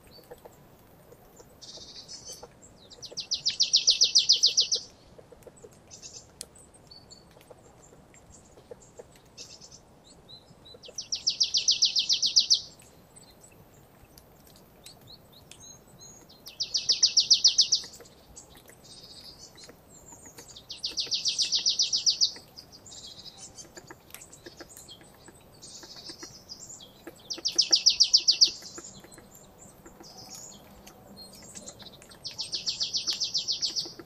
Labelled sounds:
Marsh Tit (Poecile palustris)
- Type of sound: song